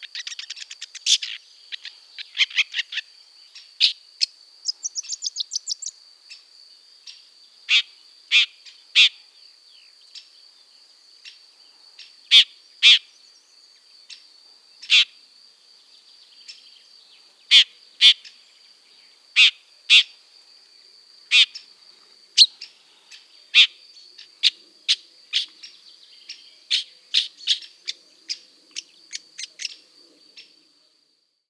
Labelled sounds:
Red-backed Shrike (Lanius collurio)